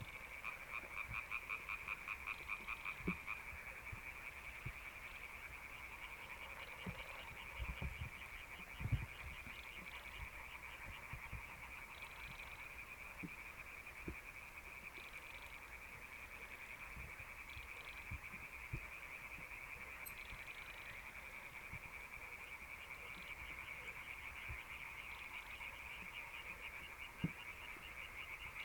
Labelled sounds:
Baillon's Crake (Zapornia pusilla)
- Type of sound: song